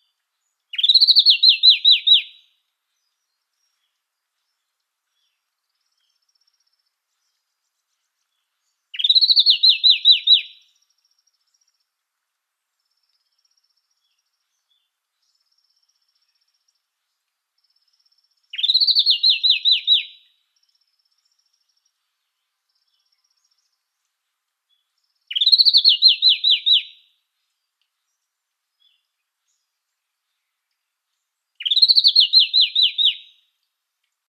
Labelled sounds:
Pale-throated Wren-Babbler (Spelaeornis kinneari)
- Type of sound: song